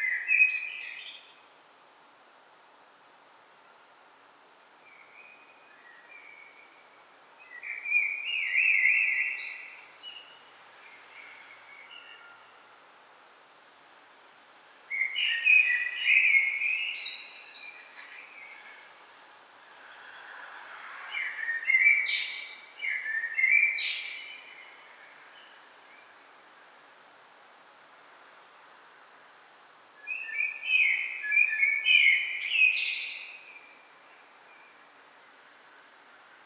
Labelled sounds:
Common Blackbird (Turdus merula)
- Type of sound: song